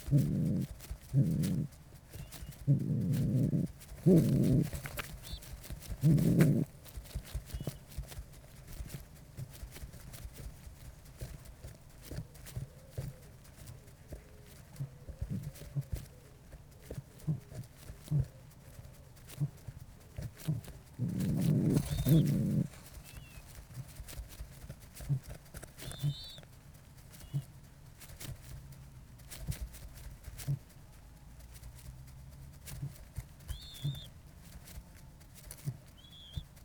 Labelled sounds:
Stock Dove (Columba oenas)